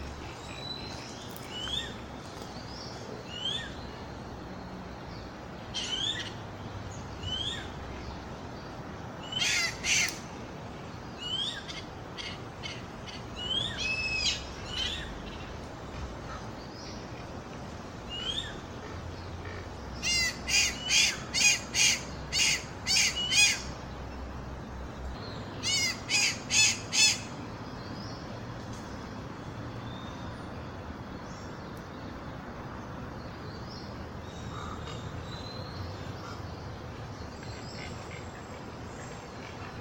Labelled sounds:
Yellow-headed Caracara (Milvago chimachima)